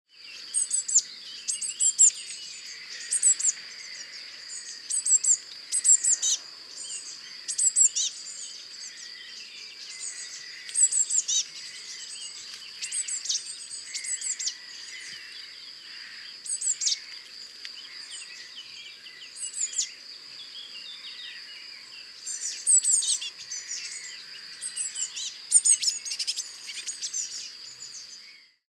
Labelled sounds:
Eurasian Blue Tit (Cyanistes caeruleus)
- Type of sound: call
- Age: juvenile
- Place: Villars-les-Dombes, Ain, Rhône-Alpes, France
- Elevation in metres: 280
- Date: 2011-05-19